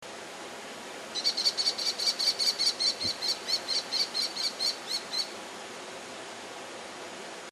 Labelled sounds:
American Kestrel (Falco sparverius)
- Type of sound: call
- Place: Minas, Uruguay
- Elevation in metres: 00
- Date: 2006-12-13 18:30